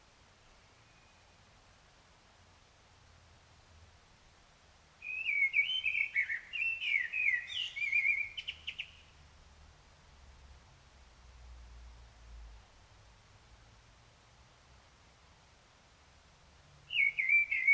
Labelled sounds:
Common Blackbird (Turdus merula)
- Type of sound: song